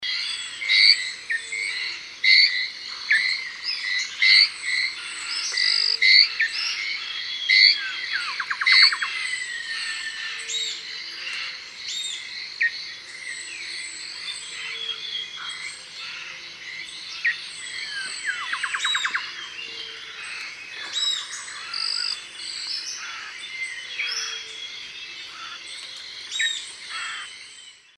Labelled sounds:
Black-chested Tyrant (Taeniotriccus andrei)
- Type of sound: song
- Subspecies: klagesi
- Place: Brazil Serra dos Carajás. Grota Funda road, Brazil
- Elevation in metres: 240
- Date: 2005-10-25 05:55